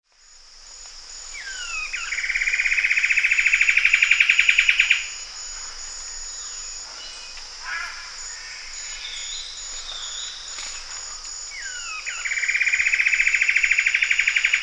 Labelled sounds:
Common Paradise Kingfisher (Tanysiptera galatea)
- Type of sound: song
- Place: Foli, Halmahera, Indonesia
- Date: 2008-09-24